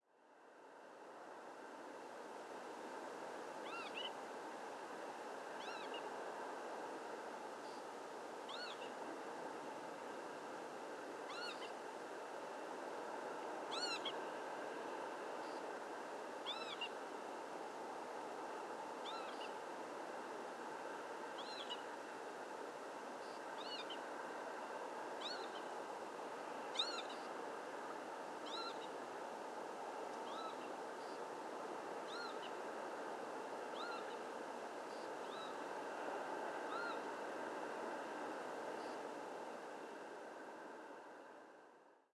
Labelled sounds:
Northern Lapwing (Vanellus vanellus)
- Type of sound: nocturnal flight call
- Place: Landsort, Nynäshamn Municipality, Stockholms län, Sweden
- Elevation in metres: 10
- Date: 2023-04-01 20:30